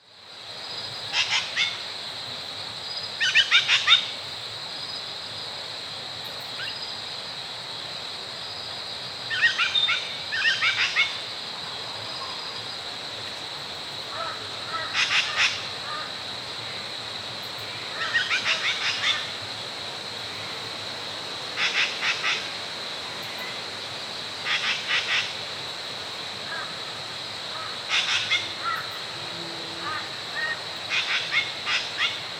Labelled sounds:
Spangled Drongo (Dicrurus bracteatus)
- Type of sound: call
- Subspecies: atrabectus
- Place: Artemis Station, Queensland, Australia
- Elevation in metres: 110
- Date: 2018-08-28 18:00